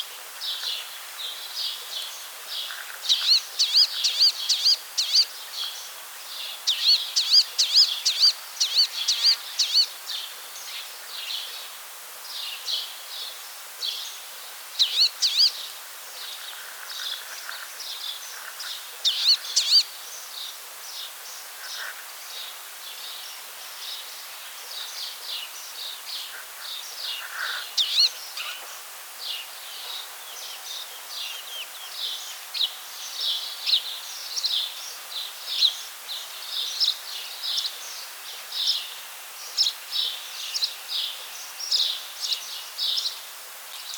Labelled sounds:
Palestine Sunbird (Cinnyris osea)
- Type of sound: call